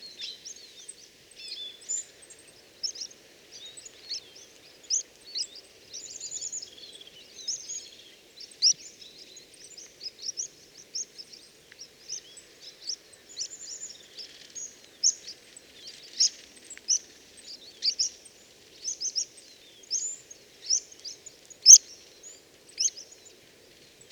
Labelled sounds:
Water Pipit (Anthus spinoletta)
- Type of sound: flight call
- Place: Poigny-la-Forêt, Yvelines, Île-de-France, France
- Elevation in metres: 170
- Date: 2023-01-21 08:00